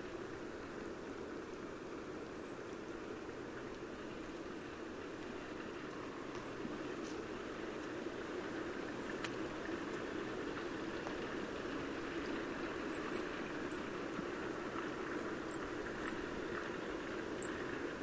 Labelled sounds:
Goldcrest (Regulus regulus)
- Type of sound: call